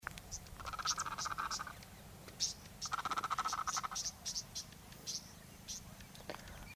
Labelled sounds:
Great Egret (Ardea alba)
- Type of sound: call
- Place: AM India saldi pond amreli gujarat india
- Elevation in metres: 0
- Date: 2010-07-06